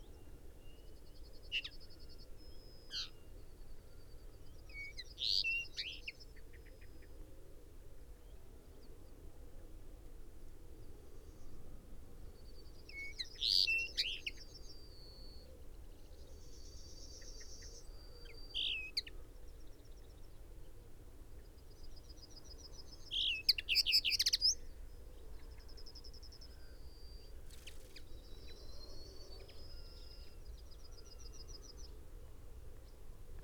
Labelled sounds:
Common Linnet (Linaria cannabina)